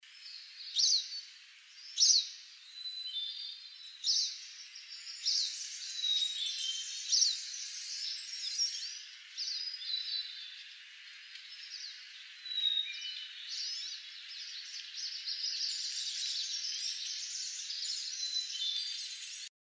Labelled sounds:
Pine Siskin (Spinus pinus)
- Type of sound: call
- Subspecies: pinus
- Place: Fish Creek, near Hyder, Alaska, United States
- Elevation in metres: 40
- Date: 2014-06-23 11:30